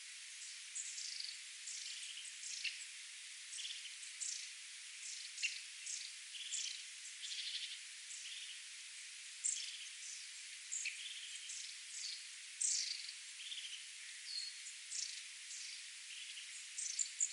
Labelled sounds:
Long-tailed Tit (Aegithalos caudatus)